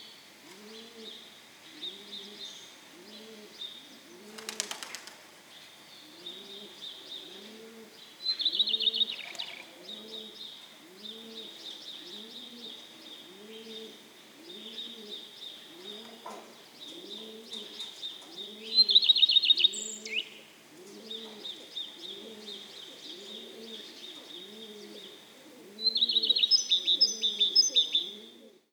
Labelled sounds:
Common Redstart (Phoenicurus phoenicurus)